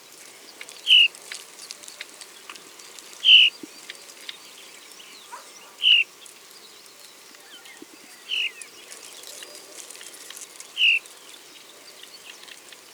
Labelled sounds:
Bluethroat (Luscinia svecica)